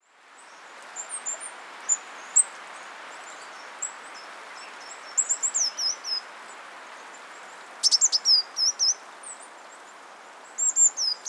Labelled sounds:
Coal Tit (Periparus ater)
- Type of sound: call
- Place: Sainte-Colombe-sur-Guette, Aude, Occitanie, France
- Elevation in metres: 1200
- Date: 2021-02-27 16:00
- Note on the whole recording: High-pass filtered (1250Hz, 6dB). m10 + internal mics